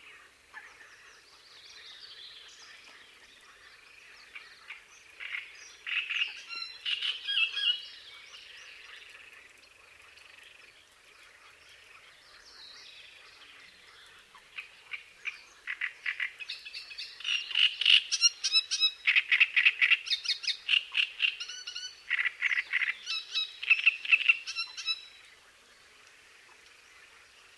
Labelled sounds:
Great Reed Warbler (Acrocephalus arundinaceus)
- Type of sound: song